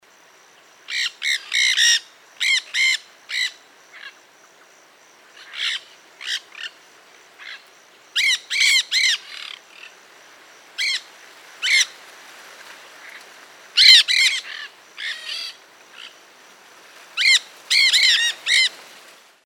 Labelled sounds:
Nanday Parakeet (Aratinga nenday)
- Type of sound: call
- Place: Aquidauana, MS. Fazenda Aguapé, Brazil
- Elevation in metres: 128
- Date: 2004-07-16 10:51